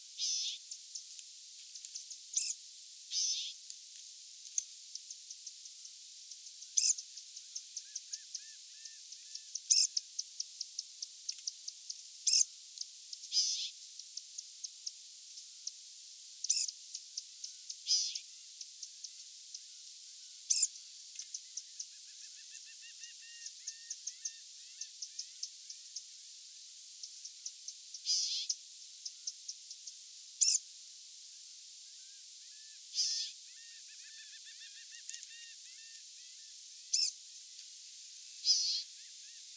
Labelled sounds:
Blue-grey Gnatcatcher (Polioptila caerulea)
- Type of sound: call